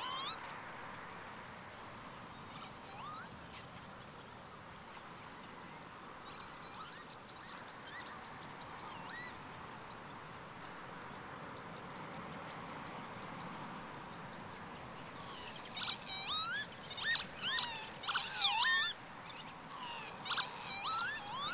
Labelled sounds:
Northern Lapwing (Vanellus vanellus)
- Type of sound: nocturnal flight call